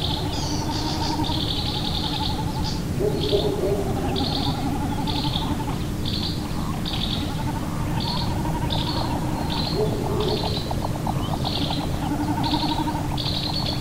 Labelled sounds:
Jack Snipe (Lymnocryptes minimus)
- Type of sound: song